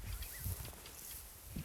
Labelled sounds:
Ring Ouzel (Turdus torquatus)
- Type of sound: call
- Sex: male
- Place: Vanlop Rd End (near Scousburgh), Shetland Islands, Scotland, United Kingdom
- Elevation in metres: 70
- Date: 2023-10-09 11:00
- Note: Calls from one of two migrants on moorland edge; also Curlew